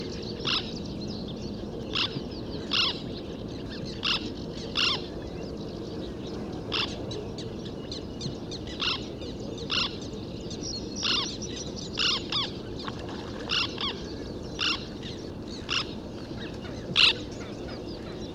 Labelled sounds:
White-winged Tern (Chlidonias leucopterus)
- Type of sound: call
- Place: Lexmond, Vijfheerenlanden, Utrecht, Netherlands
- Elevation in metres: 0
- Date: 2021-05-29 10:00